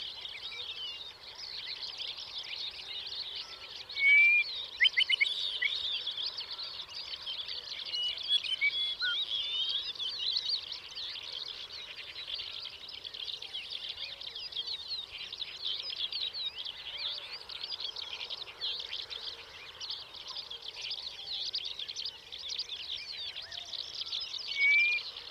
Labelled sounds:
Dupont's Lark (Chersophilus duponti)
- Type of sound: song